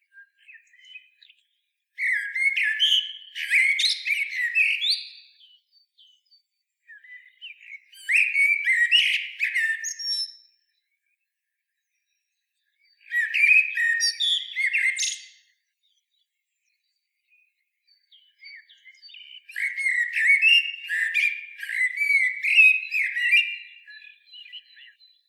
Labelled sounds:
Common Blackbird (Turdus merula)
- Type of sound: song